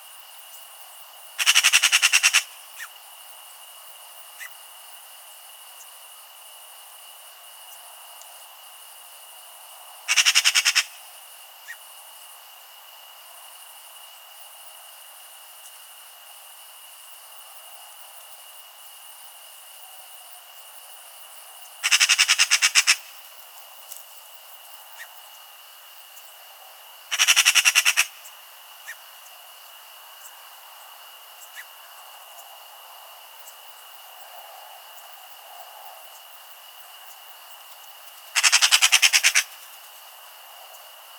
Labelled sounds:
Eurasian Magpie (Pica pica)
- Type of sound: alarm call, call
- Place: Grosseto, Provincia di Grosseto, Toscana, Italy
- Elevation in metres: 10
- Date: 2015-06-29 09:00